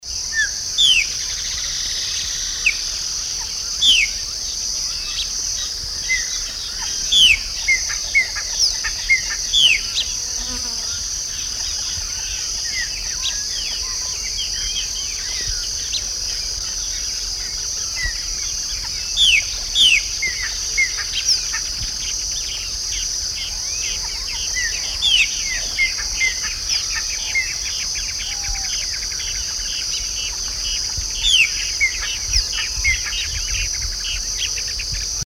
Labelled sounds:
Chopi Blackbird (Gnorimopsar chopi)
- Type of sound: song
- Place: Lençois, Bahia. Road to Remanso, Brazil
- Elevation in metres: 480
- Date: 1997-07-23 17:01
- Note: beside dam in farmland